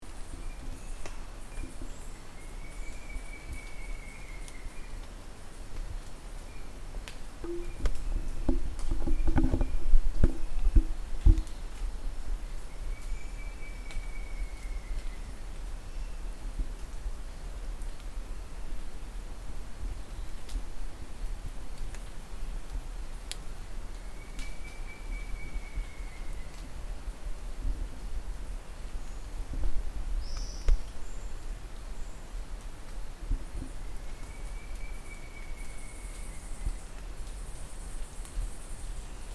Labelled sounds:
Cocoa Woodcreeper (Xiphorhynchus susurrans)
- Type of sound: song
- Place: Santa Fé de Antioquia, Antioquia, Colombia
- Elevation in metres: 700
- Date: 2017-06-23 16:00